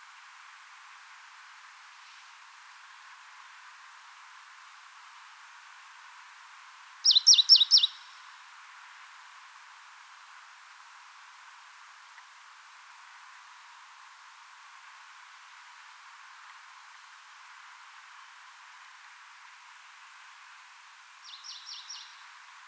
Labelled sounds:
Dusky Warbler (Phylloscopus fuscatus)
- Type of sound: song